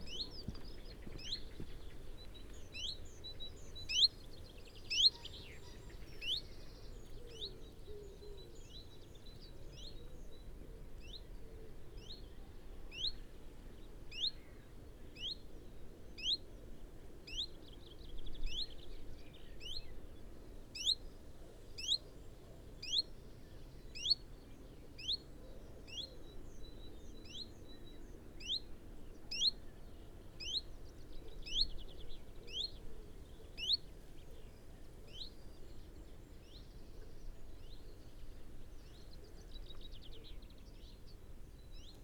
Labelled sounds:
Common Chiffchaff (Phylloscopus collybita)
- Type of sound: call
- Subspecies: collybita
- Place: Ryedale District (near Helperthorpe), North Yorkshire, England, United Kingdom
- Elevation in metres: 80
- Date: 2022-04-24 05:52